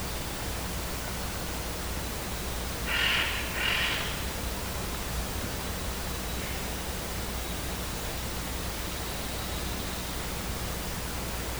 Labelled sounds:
Archbold's Bowerbird (Archboldia papuensis)
- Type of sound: call